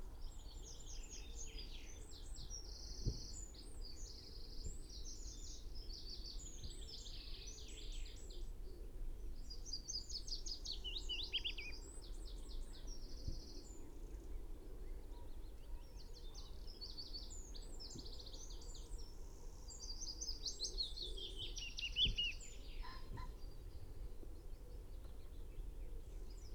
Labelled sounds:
Willow Warbler (Phylloscopus trochilus)
- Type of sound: song